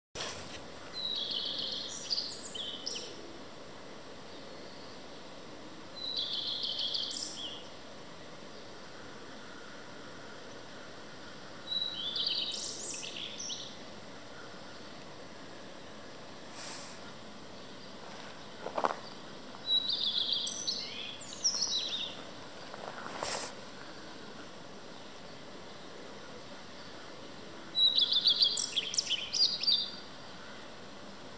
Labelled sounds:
Common Redstart (Phoenicurus phoenicurus)
- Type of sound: song
- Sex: male
- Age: adult
- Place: Chalon-sur-Saône, Saône-et-Loire, Bourgogne-Franche-Comté, France
- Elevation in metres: 190
- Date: 2020-04-19 06:30